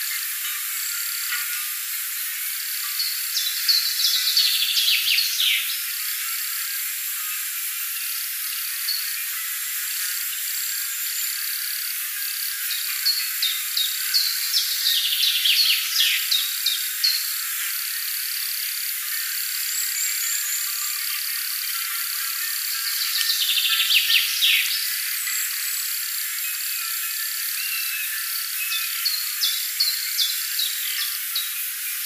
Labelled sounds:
Common Buzzard (Buteo buteo)
- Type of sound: call